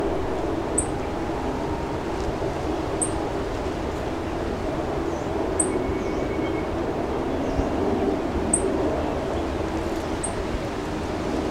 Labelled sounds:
Tristram's Bunting (Emberiza tristrami)
- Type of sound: call
- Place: Ng Tung Chai, Tai Po, Hong Kong, China
- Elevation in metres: 260
- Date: 2017-02-09 09:30